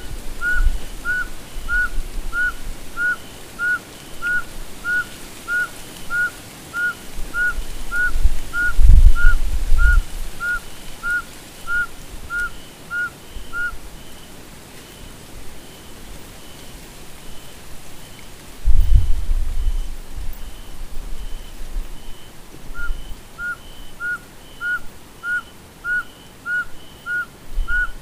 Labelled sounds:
Yungas Pygmy Owl (Glaucidium bolivianum)
- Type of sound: song